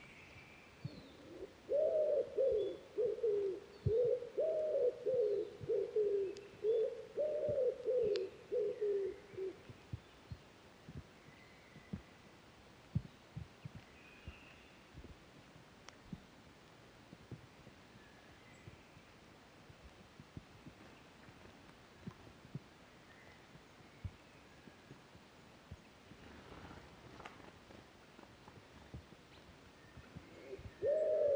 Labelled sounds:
Common Wood Pigeon (Columba palumbus)
- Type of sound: song